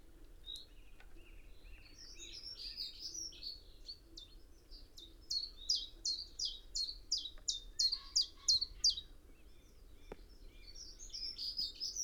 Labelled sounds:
Common Chiffchaff (Phylloscopus collybita)
- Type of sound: song